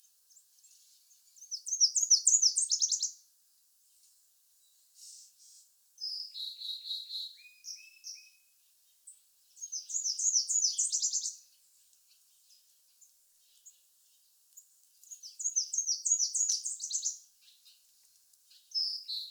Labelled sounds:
Nashville Warbler (Leiothlypis ruficapilla)
- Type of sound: call, song
- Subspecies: ruficapilla
- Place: Mx, Distrito Federal, Lomas de Bezares, Calle Colina, Mexico
- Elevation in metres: 2400
- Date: 2019-04-14 08:30
- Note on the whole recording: wildtronic mono amplified Tascam DR05